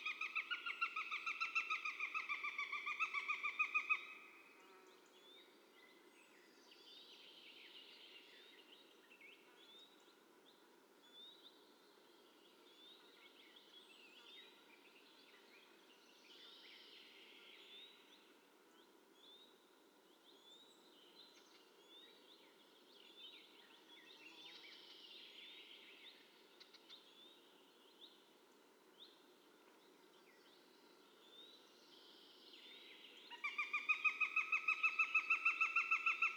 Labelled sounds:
Northern Goshawk (Accipiter gentilis)
- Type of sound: call